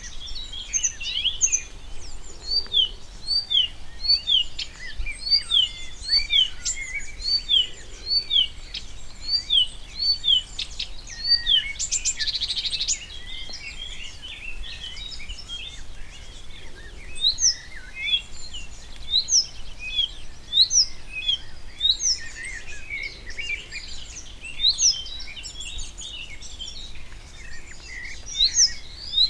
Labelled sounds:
Blyth's Reed Warbler (Acrocephalus dumetorum)
- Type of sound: song